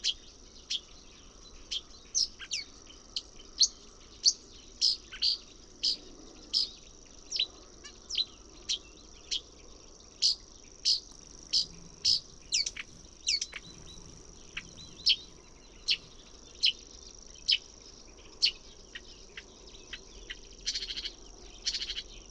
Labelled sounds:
Marsh Warbler (Acrocephalus palustris)